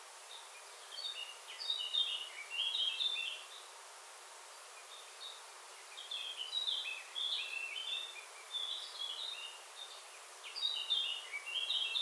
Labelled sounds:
Eurasian Blackcap (Sylvia atricapilla)
- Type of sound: song